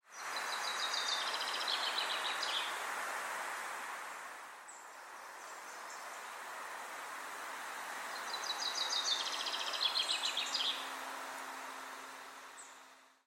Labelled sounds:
Common Chaffinch (Fringilla coelebs)
- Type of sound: song
- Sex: male
- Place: Centro Urbano de Santo Tirso, Porto, Portugal
- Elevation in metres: 70
- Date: 2022-06-21 13:22